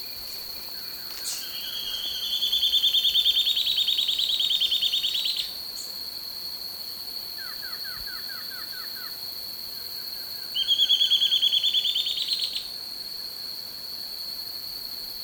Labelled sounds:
Rufous Gnateater (Conopophaga lineata)
- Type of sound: song
- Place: Campo Mourão, Paraná, Brazil
- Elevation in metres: 650
- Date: 2016-01-16 06:30